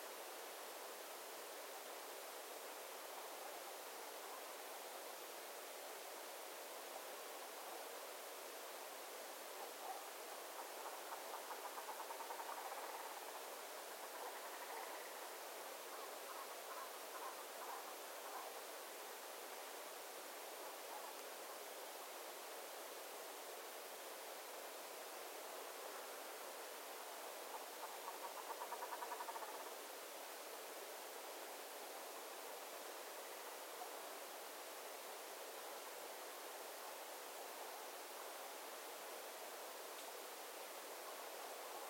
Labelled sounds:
Willow Ptarmigan (Lagopus lagopus)
- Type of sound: song